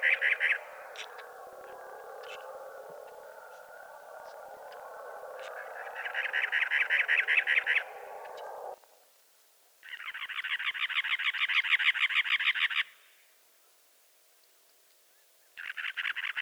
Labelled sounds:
Cactus Wren (Campylorhynchus brunneicapillus)